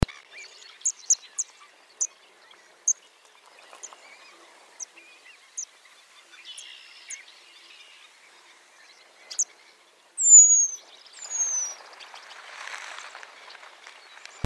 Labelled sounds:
White-rumped Sandpiper (Calidris fuscicollis)
- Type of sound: alarm call, call
- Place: Belzoni, Humphreys County, Mississippi, United States
- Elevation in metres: 30
- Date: 2016-05-11 14:30
- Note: Natural sound. Bird was flushed by our approach from a mixed flock of Stilt Sandpipers, Semipalmated Sandpipers, Dunlin and White-rumped Sandpipers. This individual flew off on its own, circled back, and gave a high alarm call as it passed us. The entire shorebird flock flushed after the alarm call (wing noise can be heard on the recording). Converted catfish farm. Most ponds with some early succession vegetation. Some with shallow water good for shorebirds. Edited in Adobe Audition. Butterworth high-pass filter, order 3, cutoff frequency 800 Hz Fostex FR-2 digital recorder with Sennheiser microphone and Telinga pro 22" parabolic reflector